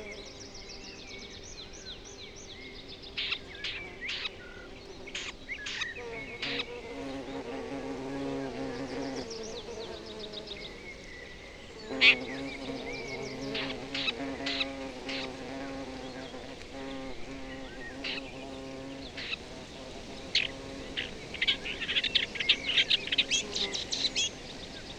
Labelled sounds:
Red-backed Shrike (Lanius collurio)
- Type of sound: song